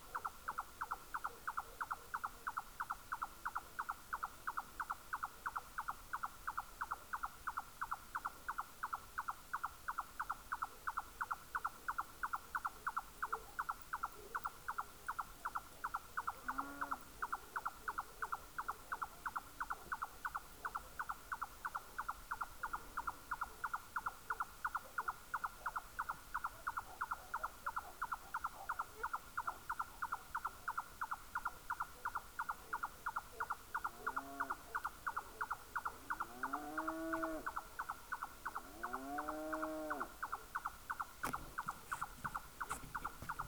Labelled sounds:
Red-necked Nightjar (Caprimulgus ruficollis)
- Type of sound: call